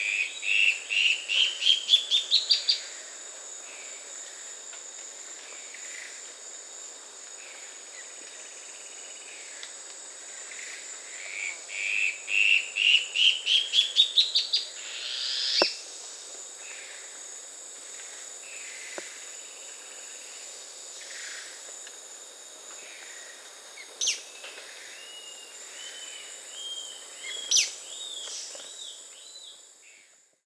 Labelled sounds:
Dusky-throated Antshrike (Thamnomanes ardesiacus)